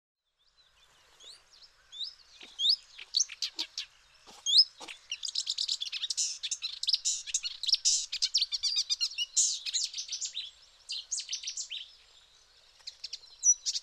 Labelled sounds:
Marsh Warbler (Acrocephalus palustris)
- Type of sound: song
- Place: Werkendam, Land van Altena, Noord-Brabant, Netherlands
- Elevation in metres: 0
- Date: 2020-05-30 07:30